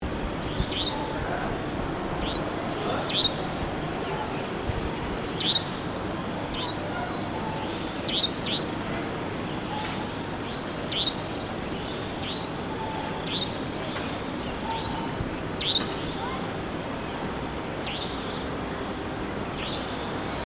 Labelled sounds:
Savanna Nightjar (Caprimulgus affinis)
- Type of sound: call
- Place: Singapore
- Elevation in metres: 30
- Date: 2019-12-25 19:00